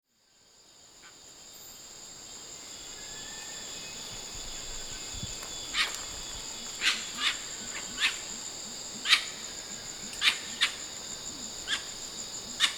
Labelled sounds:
Grey-winged Trumpeter (Psophia crepitans)
- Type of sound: call
- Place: Mont Itoupé, French Guiana
- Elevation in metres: 500
- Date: 2010-10-09